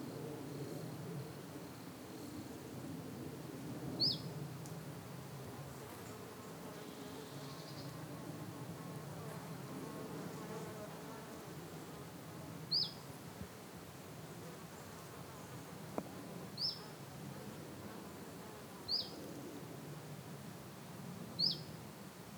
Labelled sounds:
Common Chiffchaff (Phylloscopus collybita)
- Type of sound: call